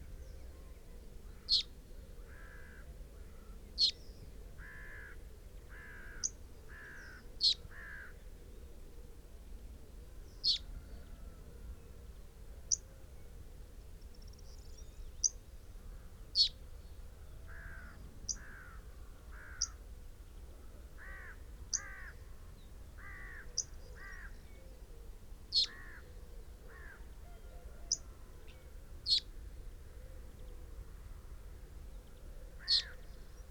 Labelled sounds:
Corn Bunting (Emberiza calandra)
- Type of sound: call